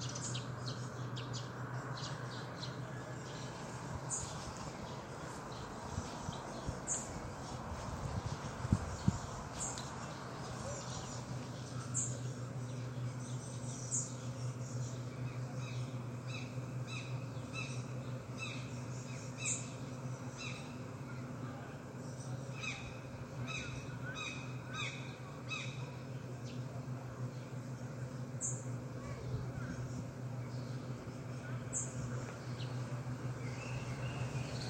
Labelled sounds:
Spotted Flycatcher (Muscicapa striata)
- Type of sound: call